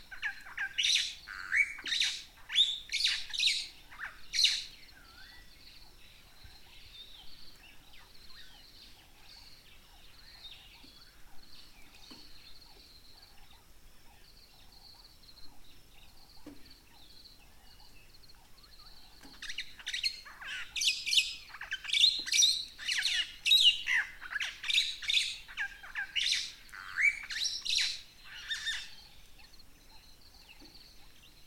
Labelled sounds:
Rüppell's Starling (Lamprotornis purpuroptera)
- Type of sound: dawn song